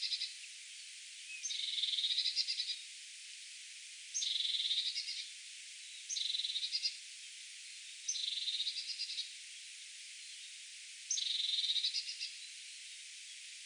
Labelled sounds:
Eurasian Blue Tit (Cyanistes caeruleus)
- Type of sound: alarm call